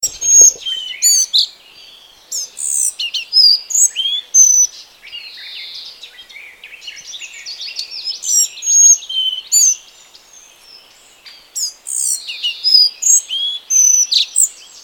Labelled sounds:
Collared Flycatcher (Ficedula albicollis)
- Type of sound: song
- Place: Beijershamn on Öland, Sweden
- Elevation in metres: 0
- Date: 2019-05-17 07:00